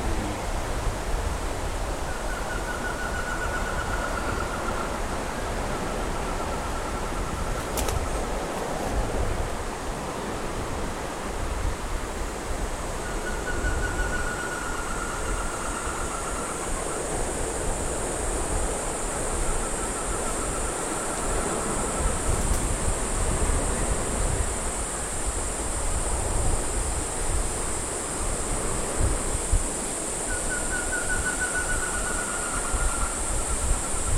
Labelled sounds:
White-tailed Trogon (Trogon chionurus)
- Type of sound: song